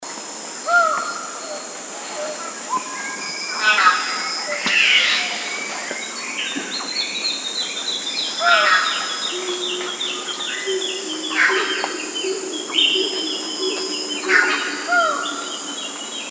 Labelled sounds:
Twelve-wired Bird-of-paradise (Seleucidis melanoleucus)
- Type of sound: call
- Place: Elevala River, Western Province, Papua New Guinea
- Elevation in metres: 30
- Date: 2007-06-14 06:58
- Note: Male calling from a display perch